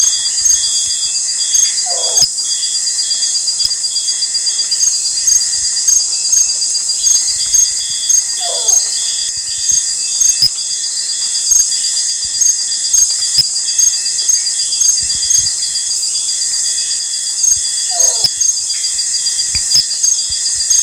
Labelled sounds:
Zigzag Heron (Zebrilus undulatus)
- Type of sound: call
- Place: La Selva lodge, Napo, Ecuador
- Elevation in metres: 200
- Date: 1992-12-23 20:30
- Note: ID certainty 100%. (Archiv. tape 22 side B track 30 seq. A)